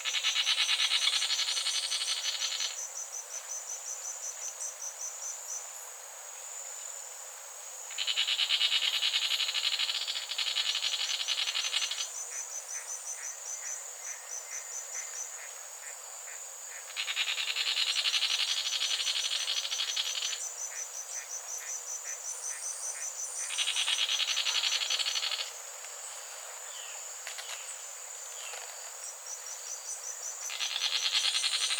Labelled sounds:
White-bellied Spinetail (Mazaria propinqua)
- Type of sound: call?